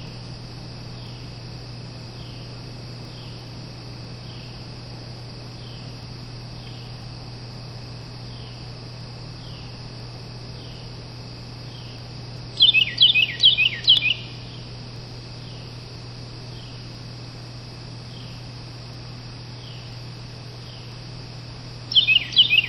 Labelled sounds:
Carolina Wren (Thryothorus ludovicianus)
- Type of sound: song